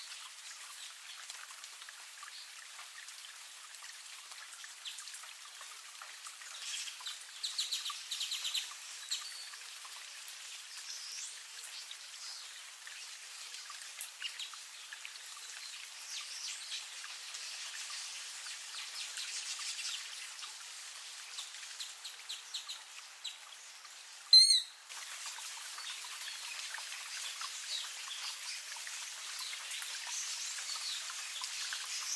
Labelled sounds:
Knysna Woodpecker (Campethera notata)
- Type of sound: call